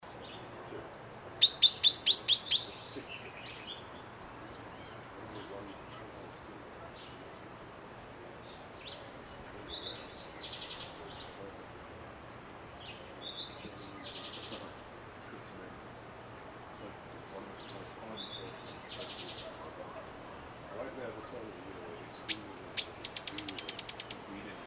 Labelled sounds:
White-eared Ground Sparrow (Melozone leucotis)
- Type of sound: song
- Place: Hotel Bougainvillea, San Jose, Costa Rica
- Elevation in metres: 1200
- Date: 2012-06-28